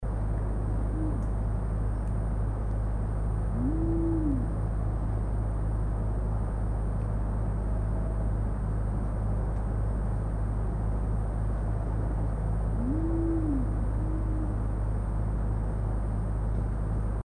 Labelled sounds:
Nicobar Pigeon (Caloenas nicobarica)
- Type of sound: call
- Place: trail to Had Lek, Ko Miang, Mu Ko Similan National Park, Andaman Sea, Thailand
- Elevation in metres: 30
- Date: 2012-12-20 08:45
- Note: Two unseen birds calling from forest floor. Several Nicobar Pigeons were nearby while recording this (with internal microphone of Edirol R09-HR)